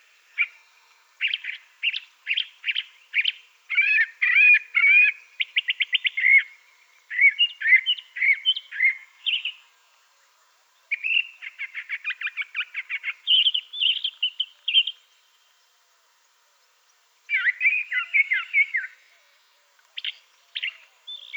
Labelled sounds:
Crissal Thrasher (Toxostoma crissale)
- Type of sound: song